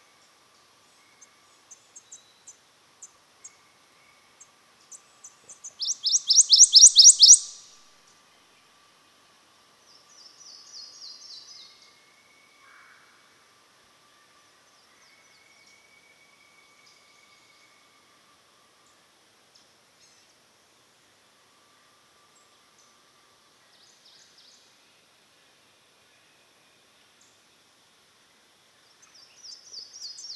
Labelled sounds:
Prothonotary Warbler (Protonotaria citrea)